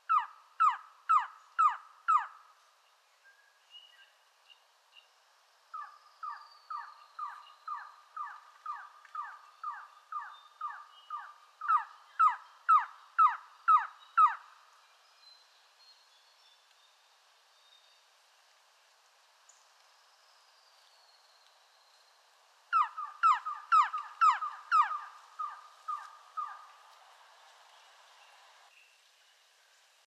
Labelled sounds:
Mountain Trogon (Trogon mexicanus)
- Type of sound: song